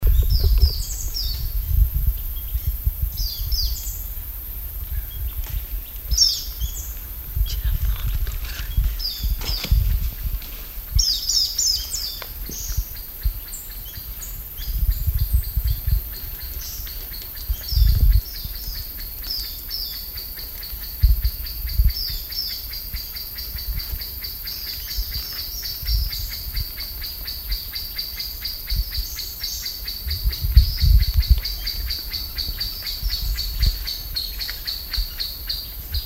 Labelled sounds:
Cherry-throated Tanager (Nemosia rourei)
- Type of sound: song
- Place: Reserva Biológica Augusto Ruschi, Santa Teresa, Espirito Santo, Brazil
- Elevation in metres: 800
- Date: 2013-05-09 15:55
- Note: Esta gravação é continuidade da XC179816 a qual foi interrompida devido a determinado trecho não estar adequado para produzir um áudio apropriado para publicação. A espécie se encontrava no dossel a aproximadamente 16 metros do solo na Floresta Ombrófila Densa Montana. Essa gravação foi obtida durante os trabalhos de campo de pesquisa da avifauna na Reserva Biológica Augusto Ruschi, de acordo com a Autorização SISBIO nº: 24975. Na ocasião a equipe era composta também por Werles Tragino Silva e Tomaz Dressendorfer de Novaes